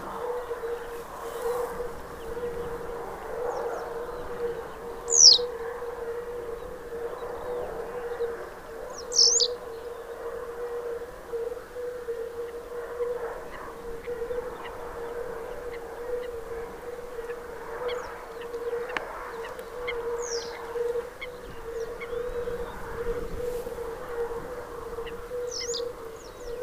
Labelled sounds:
Western Yellow Wagtail (Motacilla flava)
- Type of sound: song